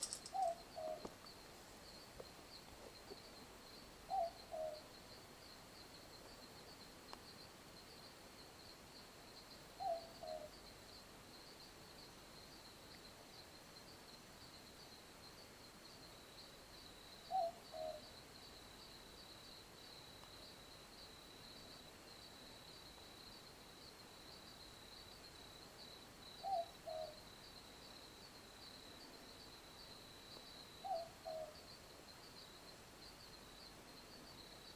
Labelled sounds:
Australian Boobook (Ninox boobook)
- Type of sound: call
- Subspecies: lurida
- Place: Topaz, Tablelands Regional, Queensland, Australia
- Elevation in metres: 650
- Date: 2020-02-16 04:30
- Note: The Red Boobook of the FNQ rainforests